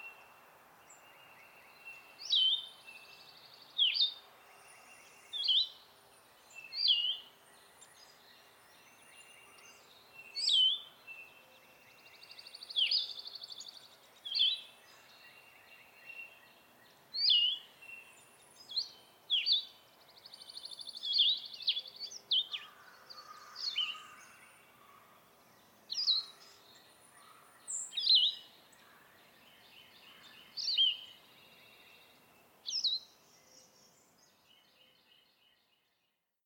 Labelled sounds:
Blue-headed Vireo (Vireo solitarius)
- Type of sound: song